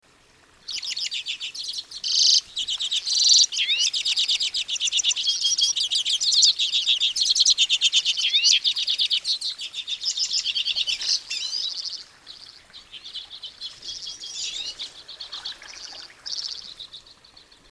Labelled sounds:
Arctic Redpoll (Acanthis hornemanni)
- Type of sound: song
- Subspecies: exilipes
- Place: Cape Nome, Nome Census Area, Alaska, United States
- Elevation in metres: 100
- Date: 2013-05-24 19:00
- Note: natural vocalization; song from a male bird perched in the middle of a 2m high willow in a dense willow grove on a moderate slope, just off the ocean